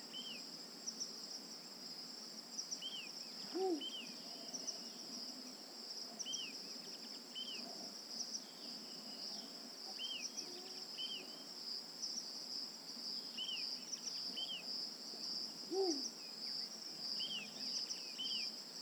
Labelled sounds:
Greyish Eagle-Owl (Bubo cinerascens)
- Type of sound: call